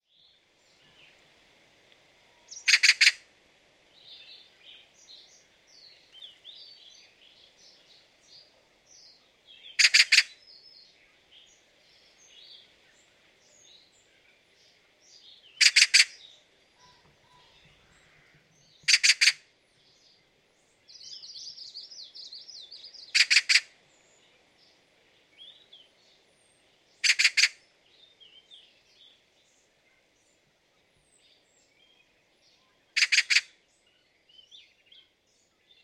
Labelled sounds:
Oriental Magpie (Pica serica)
- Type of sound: call
- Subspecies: serica
- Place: Muraviovka Park, Russian Federation
- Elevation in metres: 120
- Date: 2016-05-31 04:44